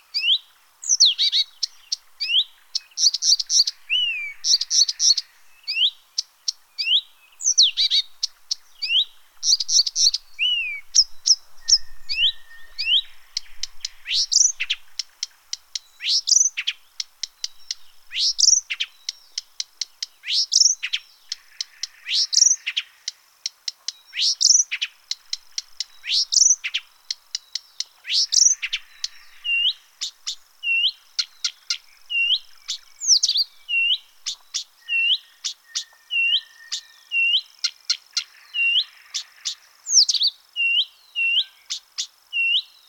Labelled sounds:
Blyth's Reed Warbler (Acrocephalus dumetorum)